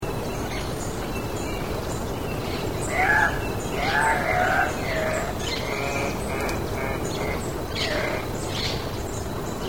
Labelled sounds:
Andean Cock-of-the-rock (Rupicola peruvianus)
- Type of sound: call
- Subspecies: saturatus
- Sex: male
- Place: Cotapata, down in the valley, La Paz, Bolivia
- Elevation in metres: 1800
- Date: 1997-09-11 17:51
- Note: At 1800 m